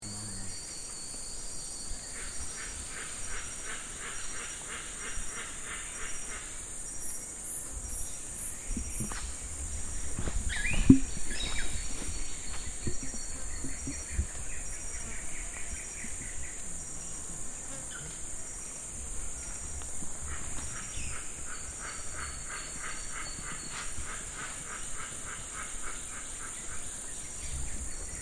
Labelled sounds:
White-thighed Hornbill (Bycanistes albotibialis)
- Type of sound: song
- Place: Lobeke National park, Gran Savanna camp, Cameroon
- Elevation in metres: 400
- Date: 2019-03-14 17:00
- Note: Same group as XC492354. But five minutes later